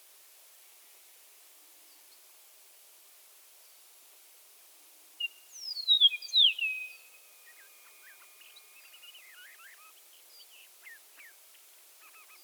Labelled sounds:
Eastern Meadowlark (Sturnella magna)
- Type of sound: song